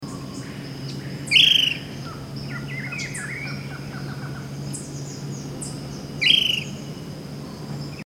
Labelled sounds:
Short-crested Flycatcher (Myiarchus ferox)
- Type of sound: song
- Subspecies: ferox
- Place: Parauapebas, Pará, Brazil
- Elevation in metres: 700
- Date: 2019-04-25 07:00